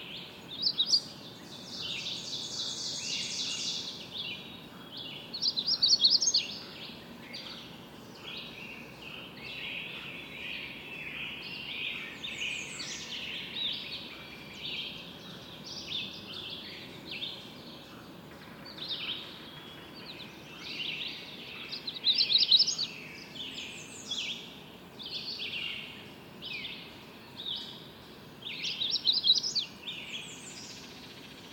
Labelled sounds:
Magnolia Warbler (Setophaga magnolia)
- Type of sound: song